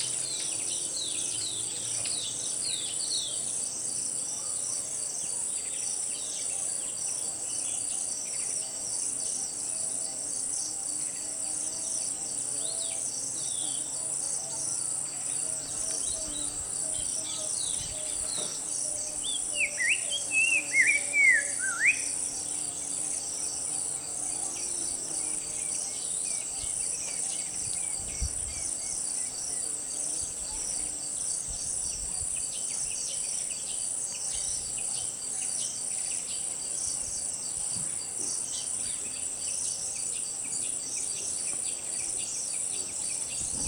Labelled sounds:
Black-crowned Tchagra (Tchagra senegalus)
- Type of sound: song